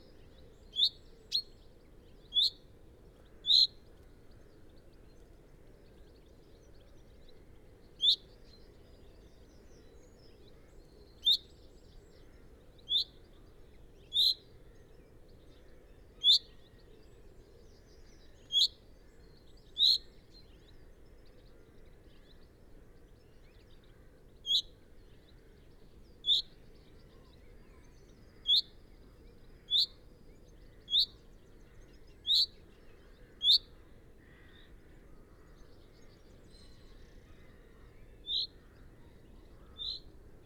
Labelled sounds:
Common Chaffinch (Fringilla coelebs)
- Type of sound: call